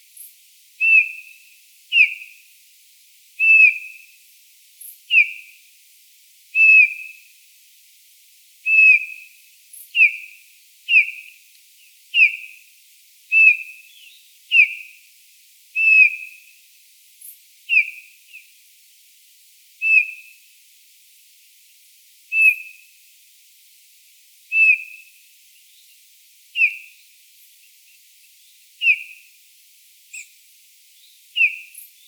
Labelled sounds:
Eurasian Bullfinch (Pyrrhula pyrrhula)
- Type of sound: call